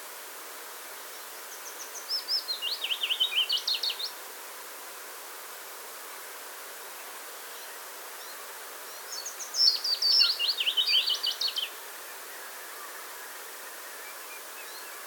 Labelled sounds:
Willow Warbler (Phylloscopus trochilus)
- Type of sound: song